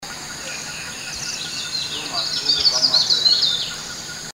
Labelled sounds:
Green Crombec (Sylvietta virens)
- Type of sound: song
- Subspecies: virens
- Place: Kilum Ijim Protected Area, Lake Oku, Cameroon
- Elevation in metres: 2300
- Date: 2012-04-04